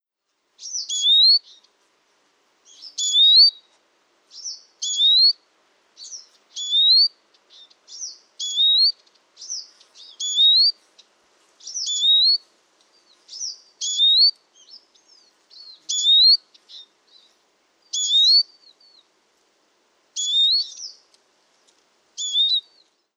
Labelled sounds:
Eurasian Siskin (Spinus spinus)
- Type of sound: call
- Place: Överrödå, Umeå, Västerbottens län, Sweden
- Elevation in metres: 280
- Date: 2021-07-08 14:00